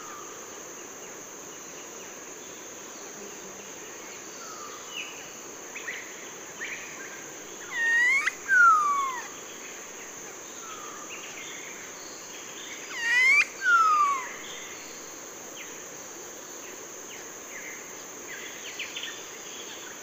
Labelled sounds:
Mao (Gymnomyza samoensis)
- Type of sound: song